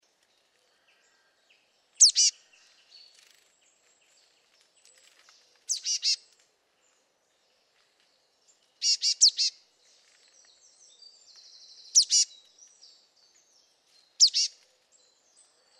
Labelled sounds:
Marsh Tit (Poecile palustris)
- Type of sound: call
- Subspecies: dresseri
- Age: adult
- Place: RSPB Leighton Moss, Silverdale, Lancashire, England, United Kingdom
- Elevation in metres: 10
- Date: 2020-07-08 07:00
- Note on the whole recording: One of a pair. Different individual to XC574632